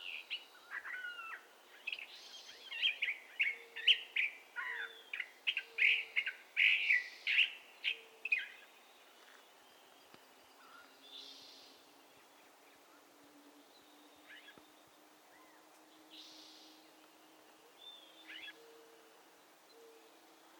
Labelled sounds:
California Thrasher (Toxostoma redivivum)
- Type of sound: song